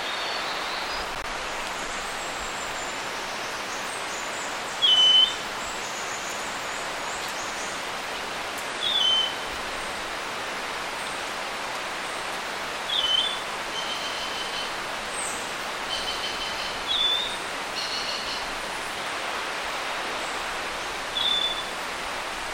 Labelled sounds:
Eyebrowed Wren-Babbler (Napothera epilepidota)
- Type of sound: call
- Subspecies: epilepidota
- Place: Gunung Halimun NP, West Java, Indonesia
- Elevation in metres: 1300
- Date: 2014-09-28 09:00